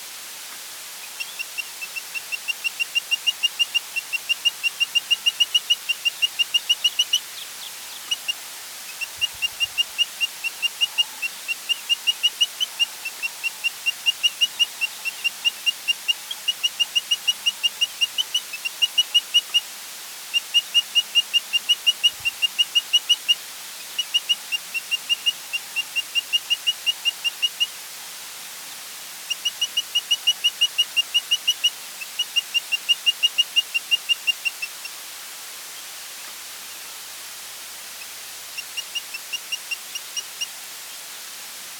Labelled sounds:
Double-banded Courser (Rhinoptilus africanus)
- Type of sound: call
- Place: Graaff-Reinet, Western District, Eastern Cape, South Africa
- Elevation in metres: 800
- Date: 2015-11-06 18:00
- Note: Soft calls given from a single bird between bouts of foraging